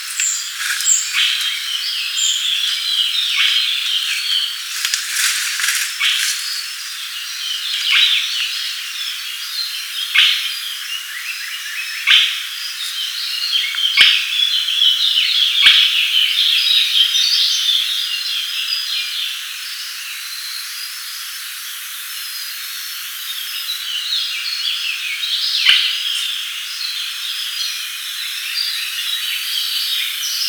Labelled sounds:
African Goshawk (Accipiter tachiro)
- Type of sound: call